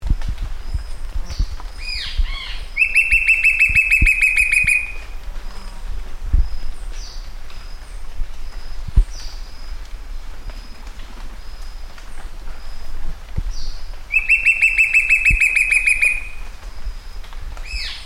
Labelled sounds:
East Amazonian Fire-eye (Pyriglena leuconota)
- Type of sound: song
- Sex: male
- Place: São Geraldo do Araguaia, Para, Brazil
- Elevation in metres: 140
- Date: 2009-04-26 09:00